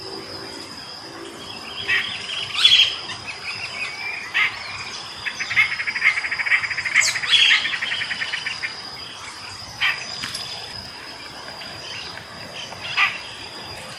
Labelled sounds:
Henna-capped Foliage-gleaner (Clibanornis rectirostris)
- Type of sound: call, song
- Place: Setor Samambaia, mata seca, perto da UFG-Agronomia, Goiânia-Goiás, Brazil
- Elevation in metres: 750
- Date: 2021-12-08 7:12